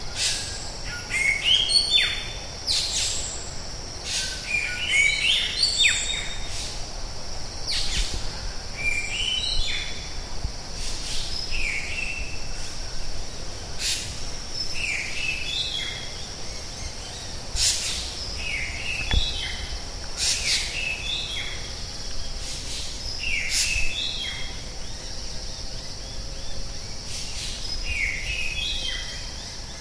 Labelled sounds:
Balicassiao (Dicrurus balicassius)
- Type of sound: call
- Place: Mount Makiling, Luzon, Philippines
- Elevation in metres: 500
- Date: 2014-07-14 15:30
- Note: Two birds calling during light rain from canopy above the track